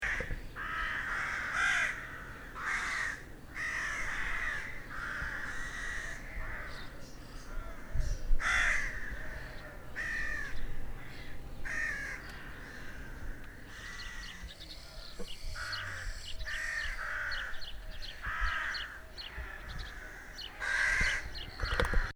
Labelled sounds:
Rook (Corvus frugilegus)
- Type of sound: call
- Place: Weisdale, Shetland Islands, Scotland, United Kingdom
- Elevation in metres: 50
- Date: 2019-06-07 08:00